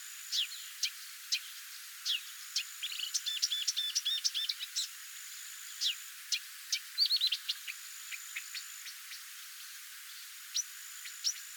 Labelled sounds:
Marsh Warbler (Acrocephalus palustris)
- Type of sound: song